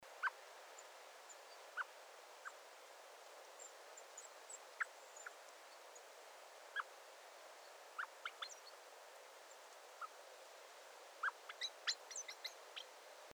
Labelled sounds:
Common Blackbird (Turdus merula)
- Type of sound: call, subsong
- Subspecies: merula
- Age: adult, uncertain
- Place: Gebrande Kamp, Milsbeek, Netherlands
- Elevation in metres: 10
- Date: 2020-11-21 10:00